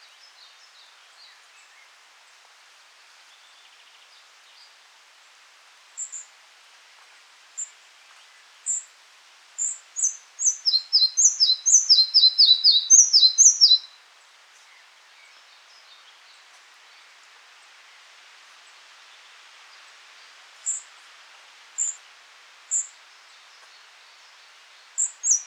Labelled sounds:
Red-breasted Flycatcher (Ficedula parva)
- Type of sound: song